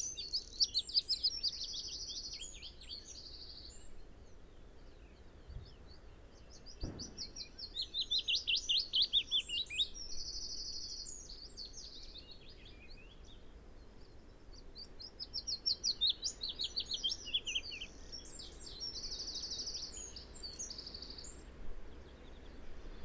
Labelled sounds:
Willow Warbler (Phylloscopus trochilus)